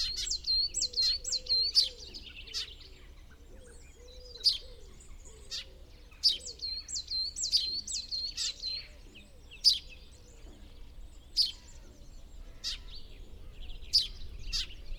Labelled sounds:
Coal Tit (Periparus ater)
- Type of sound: call